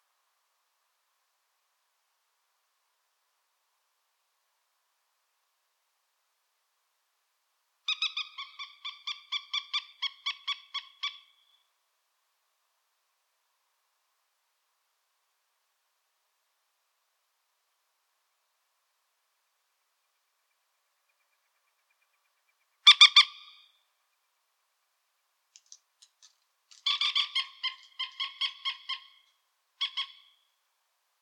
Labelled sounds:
Common Moorhen (Gallinula chloropus)
- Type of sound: flight call, nocturnal flight call
- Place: Arrondissement de Caen (near Feuguerolles-Bully), Calvados, Normandie, France
- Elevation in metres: 60
- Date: 2022-04-26 02:11